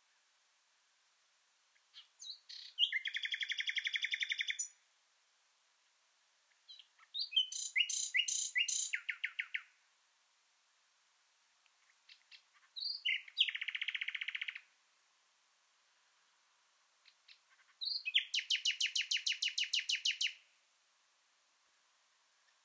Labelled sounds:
Common Nightingale (Luscinia megarhynchos)
- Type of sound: song